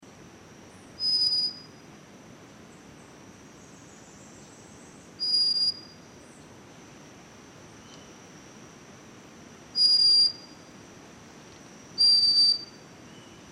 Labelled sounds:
Southern Nightingale-Wren (Microcerculus marginatus)
- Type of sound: song
- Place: Rancho Naturalista, Costa Rica
- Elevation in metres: 950
- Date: 2008-01-20 11:20